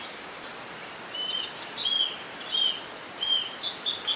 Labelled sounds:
Grey-capped Tyrannulet (Phyllomyias griseocapilla)
- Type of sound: song
- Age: adult
- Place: São Francisco do Sul, Estrada Eduardo Ledoux, Santa Catarina, Brazil
- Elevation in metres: 20
- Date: 2022-05-15 8:36